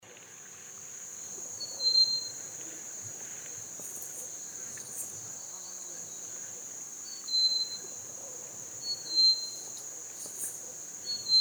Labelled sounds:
Jameson's Wattle-eye (Platysteira jamesoni)
- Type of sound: call, song, wing snap
- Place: Kirimia, Semuliki National Park, Bundibugyo, Western Region, Uganda
- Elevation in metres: 700
- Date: 2015-03-07 09:13
- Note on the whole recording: One male singing from different branches 2 meters from the ground (also heard flying closer); a female and another individual hiding in dense undergrowth. Habitat: primary evergreen forest